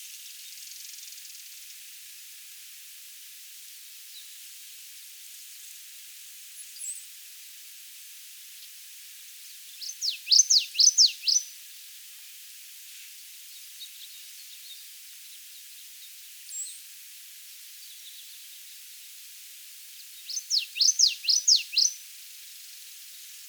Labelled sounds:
Common Yellowthroat (Geothlypis trichas)
- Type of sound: song